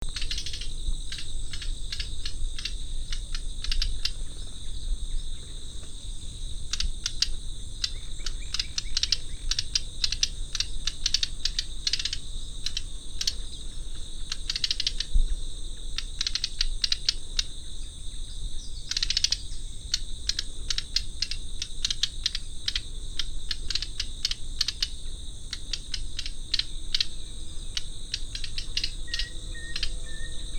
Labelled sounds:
Malagasy Brush Warbler (Nesillas typica)
- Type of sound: alarm call
- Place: Vohibinany, Toamasina, Madagascar
- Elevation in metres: 30
- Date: 2010-11-25 08:00